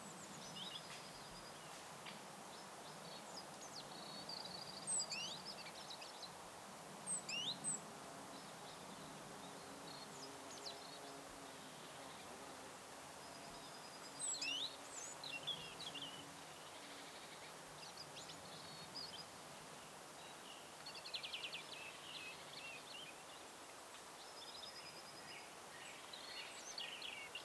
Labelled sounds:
Great Tit (Parus major)
- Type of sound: alarm call